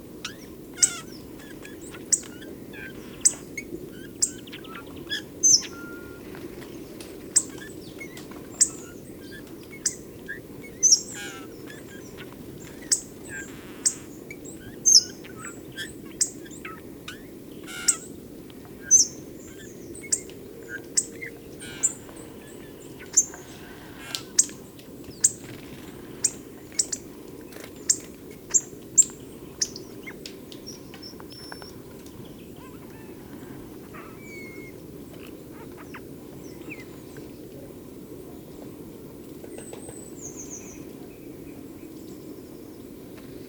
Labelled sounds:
Hawfinch (Coccothraustes coccothraustes)
- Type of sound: song